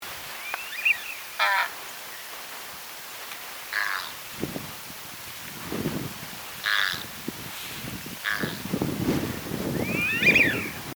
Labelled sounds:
Chilean Flamingo (Phoenicopterus chilensis)
- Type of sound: call, flight call
- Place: R16-Strobel Plateau, Santa Cruz Province, Argentina
- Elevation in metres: 1000
- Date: 2019-02-01 20:00
- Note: First honking call at 0:01 is a flight call and other calls are from birds standing in the lagoon